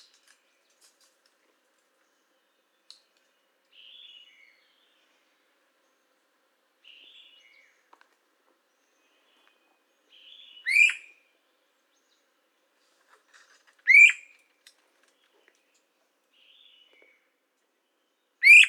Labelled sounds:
Greater Necklaced Laughingthrush (Pterorhinus pectoralis)
- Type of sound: call